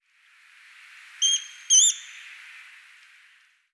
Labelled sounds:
Water Rail (Rallus aquaticus)
- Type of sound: call
- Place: Laguna de Villadangos (near Villadangos del Paramo), León, Castilla y León, Spain
- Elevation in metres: 900
- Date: 2023-12-11 18:00